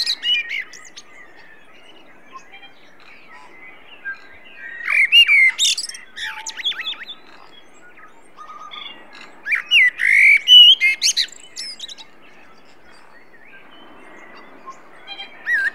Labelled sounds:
Common Blackbird (Turdus merula)
- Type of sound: song